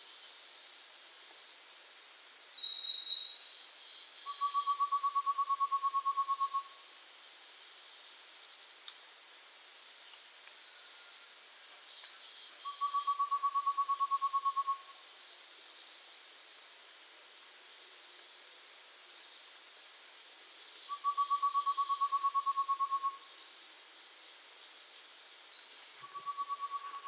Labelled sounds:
Amazonian Pygmy Owl (Glaucidium hardyi)
- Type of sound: song